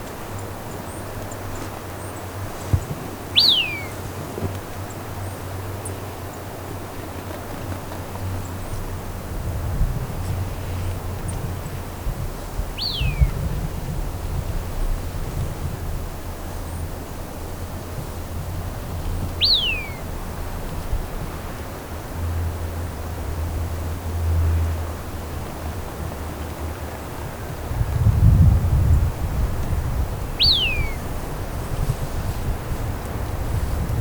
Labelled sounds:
Mountain Elaenia (Elaenia frantzii)
- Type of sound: call
- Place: Rincón del oso reserve, Vereda Pantano de Arce, Subachoque, Cundinamarca, Colombia
- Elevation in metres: 3200
- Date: 2019-05-04 10:59